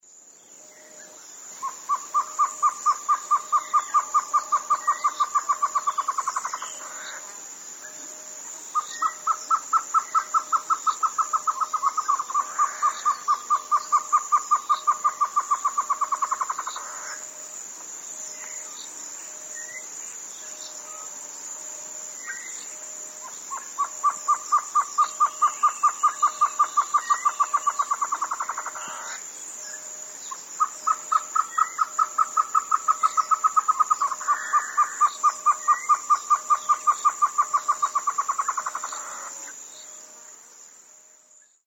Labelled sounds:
Great Antshrike (Taraba major)
- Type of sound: song
- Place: Las Delicias, Nicaragua
- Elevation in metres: 0